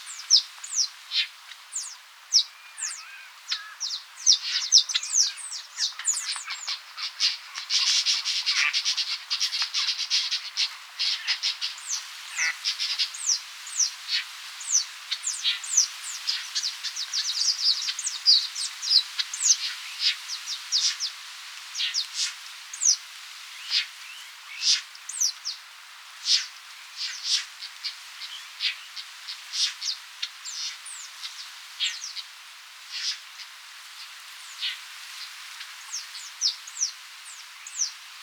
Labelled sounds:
Black-headed Weaver (Ploceus melanocephalus)